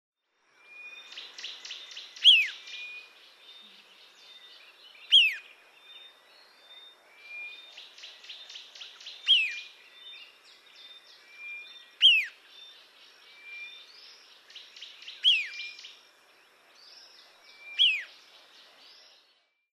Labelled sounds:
Black-backed Puffback (Dryoscopus cubla)
- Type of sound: call
- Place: Oribi gorge, Kwazulu-Natal, South Africa
- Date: 2014-10-31 07:00